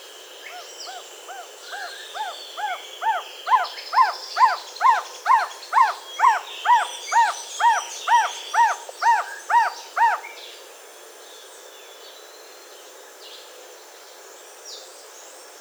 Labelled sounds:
Ecuadorian Trogon (Trogon mesurus)
- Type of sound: song
- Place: Ayampe river valley, Ecuador
- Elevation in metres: 80
- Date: 2023-01-28 09:00